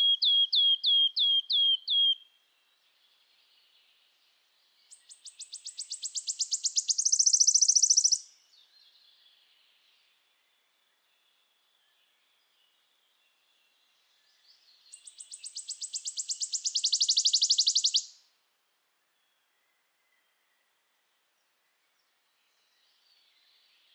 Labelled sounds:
Wood Warbler (Phylloscopus sibilatrix)
- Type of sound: song